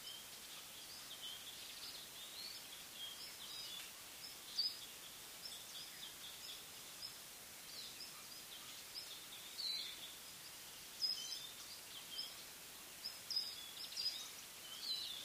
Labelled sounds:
Short-toed Treecreeper (Certhia brachydactyla)